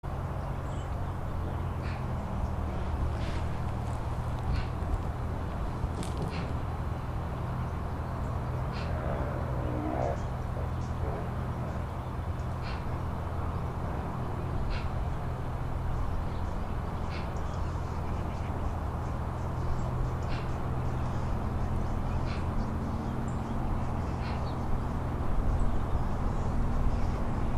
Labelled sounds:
Eurasian Magpie (Pica pica)
- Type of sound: call
- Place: parque del alamillo, sevilla, andalucía, Spain
- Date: 2014-01-27
- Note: A bird on ground. A great urban park with natural vegetation. Una urraca llama posada en el suelo. Gran parque periurbano con muchos árboles y arbustos autóptonos